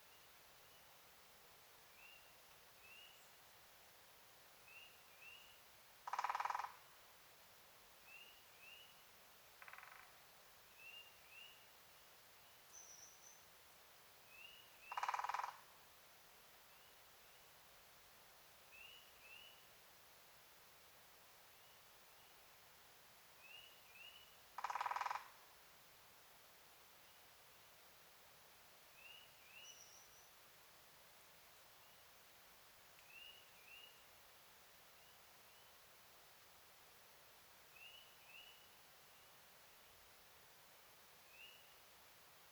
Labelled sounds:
Great Spotted Woodpecker (Dendrocopos major)